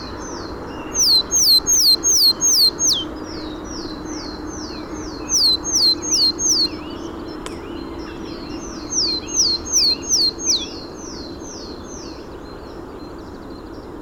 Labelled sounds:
Willow Tit (Poecile montanus)
- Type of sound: song